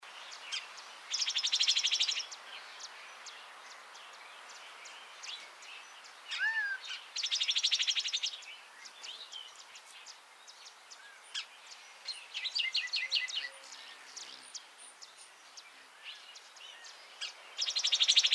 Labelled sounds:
Canyon Towhee (Melozone fusca)
- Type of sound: song
- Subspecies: mesoleuca
- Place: Portal, Arizona, United States
- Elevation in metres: 1400
- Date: 2009-05-02 10:37
- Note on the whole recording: switches song types